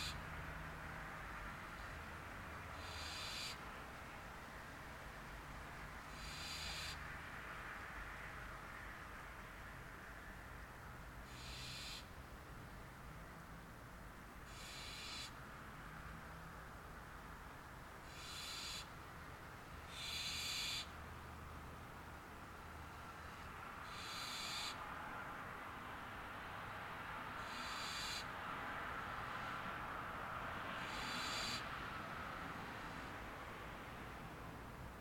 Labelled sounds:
Western Barn Owl (Tyto alba)